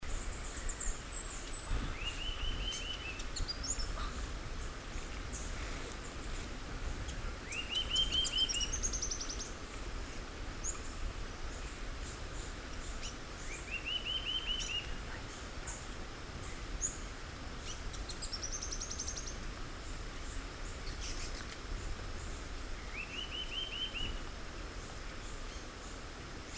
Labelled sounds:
Sibilant Sirystes (Sirystes sibilator)
- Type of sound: song
- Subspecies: sibilator
- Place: Parque Nacional Itatiaia (Hotel Simon), Rio de Janeiro, Brazil
- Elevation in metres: 1080
- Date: 2004-02-19